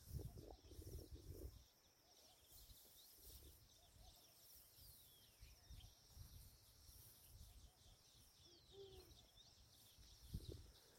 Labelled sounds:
Indian Eagle-Owl (Bubo bengalensis)
- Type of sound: call
- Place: Pimpalgaon Wagha, Ahmednagar, Maharashtra, India
- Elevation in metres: 800
- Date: 2020-08-30 16:30